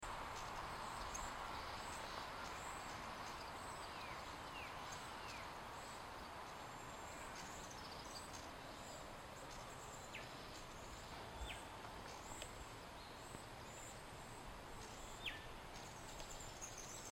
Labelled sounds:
Speckled Warbler (Pyrrholaemus sagittatus)
- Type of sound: call
- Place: Eynesbury, Victoria, Australia
- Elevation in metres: 100
- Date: 2014-10-25 15:00
- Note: Two birds making low-churring call